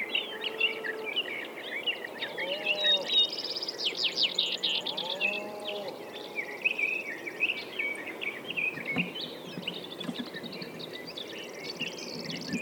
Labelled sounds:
Vesper Sparrow (Pooecetes gramineus)
- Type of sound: song